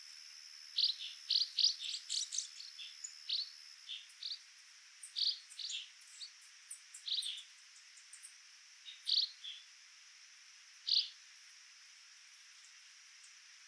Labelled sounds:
Southern Rough-winged Swallow (Stelgidopteryx ruficollis)
- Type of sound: call
- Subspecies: uropygialis
- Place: Pichincha: Mindo 1275 m, Ecuador
- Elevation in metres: 1300
- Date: 2023-08-09 12:30